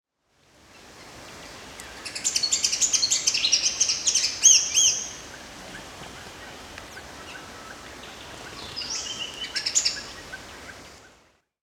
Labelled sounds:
Dusky Myzomela (Myzomela obscura)
- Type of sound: call, song
- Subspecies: harterti
- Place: Twin Bridges (near Rossville), Cook Shire, Queensland, Australia
- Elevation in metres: 200
- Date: 2018-09-05 09:00